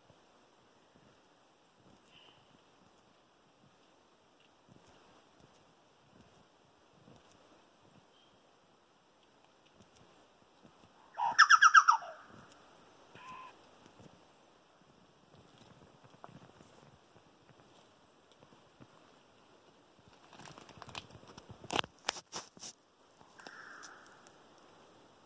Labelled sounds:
Chucao Tapaculo (Scelorchilus rubecula)